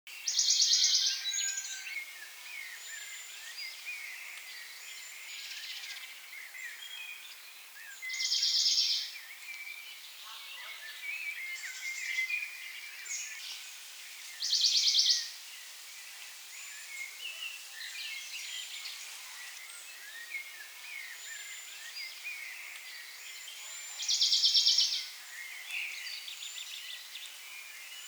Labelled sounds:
Western Bonelli's Warbler (Phylloscopus bonelli)
- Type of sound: song
- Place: Eppan, Bozen, Trentino-Alto Adige, Italy
- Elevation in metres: 550
- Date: 2017-06-03 11:03
- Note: compare XC375042 and XC375039 from 2012. Five years later Western Warblers still sing at the same place, here I took onre of them